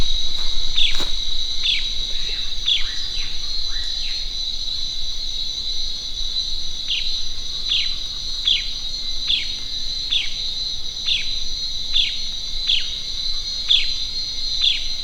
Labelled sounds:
Boat-billed Flycatcher (Megarynchus pitangua)
- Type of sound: dawn song
- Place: Cristo Rey, Cayo District, Belize
- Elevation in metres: 190
- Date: 2023-04-23 05:25